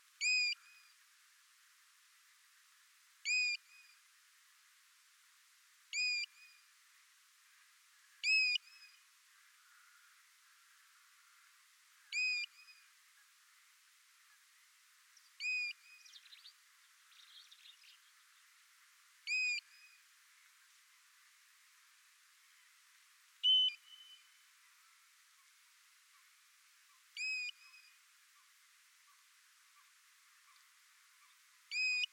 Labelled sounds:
European Golden Plover (Pluvialis apricaria)
- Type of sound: call